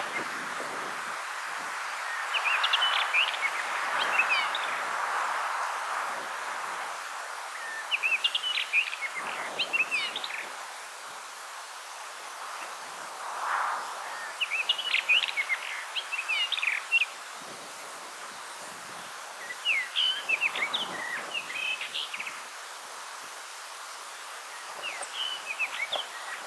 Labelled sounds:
Common Rock Thrush (Monticola saxatilis)
- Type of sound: song